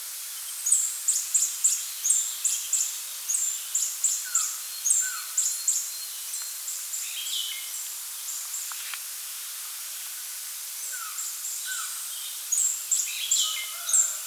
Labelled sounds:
Azure-crowned Hummingbird (Saucerottia cyanocephala)
- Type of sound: song